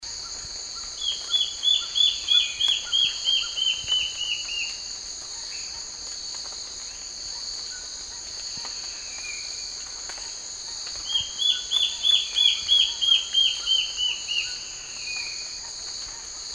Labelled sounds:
Black-faced Antbird (Myrmoborus myotherinus)
- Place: Manu Wildlife Centre, Madre de Dios, Peru
- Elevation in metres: 300
- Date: 2008-07-13